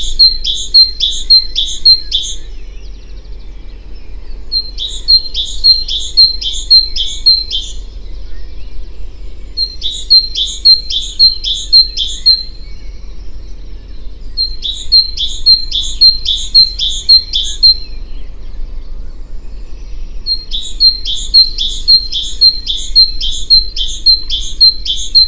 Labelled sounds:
Great Tit (Parus major)
- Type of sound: dawn song